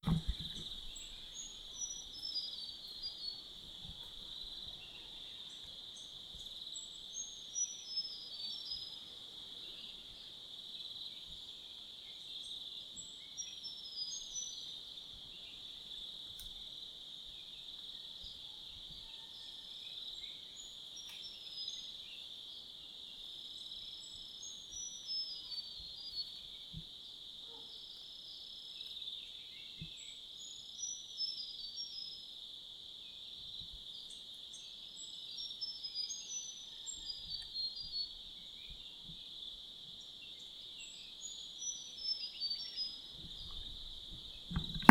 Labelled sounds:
Grey Fantail (Rhipidura albiscapa)
- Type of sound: song
- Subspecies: brenchleyi
- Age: adult
- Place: Nusemetu conservation area, Vanuatu
- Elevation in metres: 240
- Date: 2020-09-12 08:30